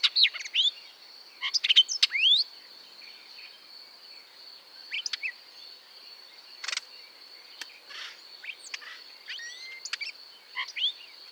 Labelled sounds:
Hooded Oriole (Icterus cucullatus)
- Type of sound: dawn song